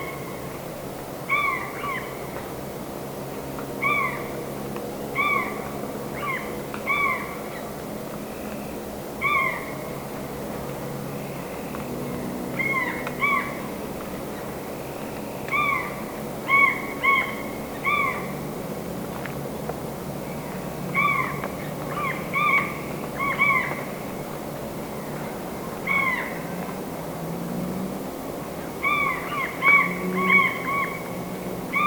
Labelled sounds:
Brown Jay (Psilorhinus morio)